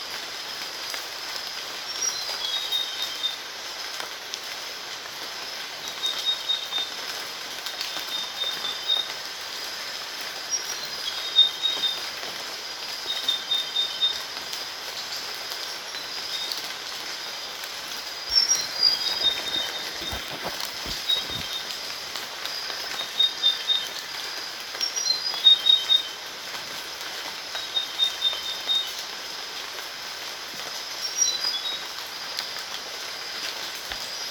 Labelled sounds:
Fulvous-chested Jungle Flycatcher (Cyornis olivaceus)